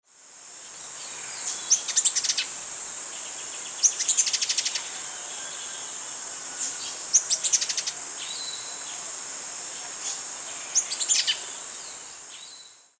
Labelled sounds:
Lemon-rumped Tanager (Ramphocelus icteronotus)
- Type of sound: call
- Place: Esmeraldas: Playa de Oro, village and vicinity, Río Santiago, Ecuador
- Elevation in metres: 60